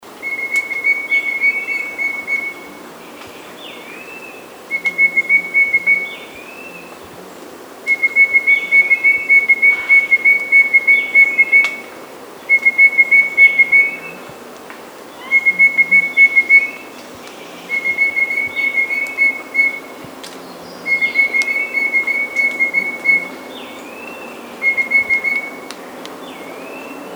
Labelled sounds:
Black-capped Robin (Heteromyias armiti)
- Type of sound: song
- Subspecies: rothschildi
- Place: Tari Valley, Southern Highlands Province, Papua New Guinea
- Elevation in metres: 2400
- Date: 2013-10-06 09:30